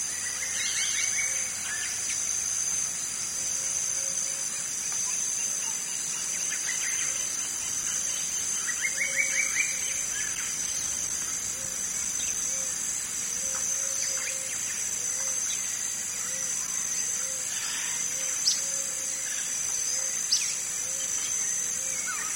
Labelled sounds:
White-eyed Attila (Attila bolivianus)